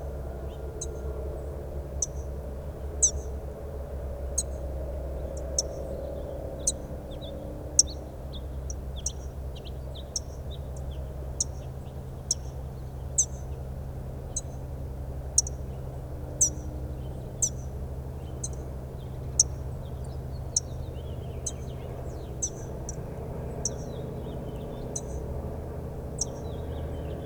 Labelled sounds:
Striped Sparrow (Oriturus superciliosus)
- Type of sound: call